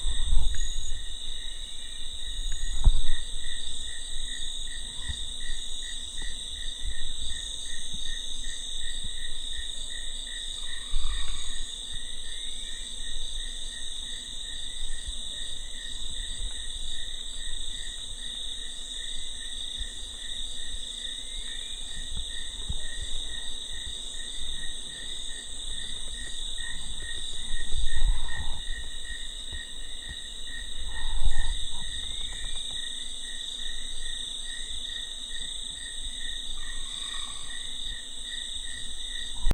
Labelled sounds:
Rufous-sided Broadbill (Smithornis rufolateralis)
- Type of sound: wing whirr